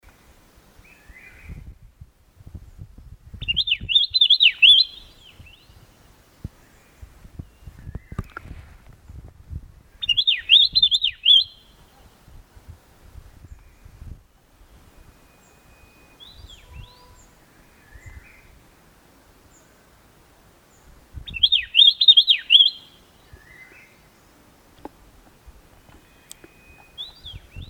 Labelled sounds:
Tawny-breasted Wren-Babbler (Spelaeornis longicaudatus)
- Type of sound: song
- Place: Mawkdok Viewpoint Trail, Duwansing Syiem Bridge, East Khasi Hills, Meghalaya, India
- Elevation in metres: 1880
- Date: 2017-04-16 09:00